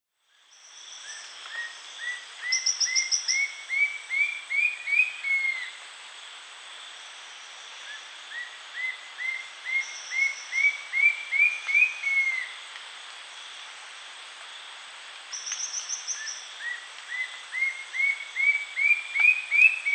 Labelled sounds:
Citron-bellied Attila (Attila citriniventris)
- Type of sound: call, song
- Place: AM-354, Km 18, Careiro, Amazonas, Brazil
- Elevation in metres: 40
- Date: 2019-03-27 07:45